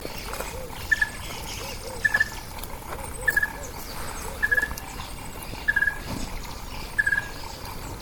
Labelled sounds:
Red-fronted Tinkerbird (Pogoniulus pusillus)
- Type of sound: call
- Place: Robert's Camp, Lake Baringo, Kenya
- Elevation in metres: 970
- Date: 2010-09-09 10:30